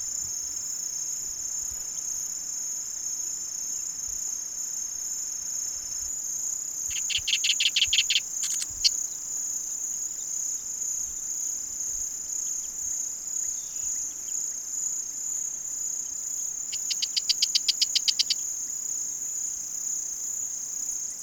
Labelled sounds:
Grass Wren (Cistothorus platensis)
- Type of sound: song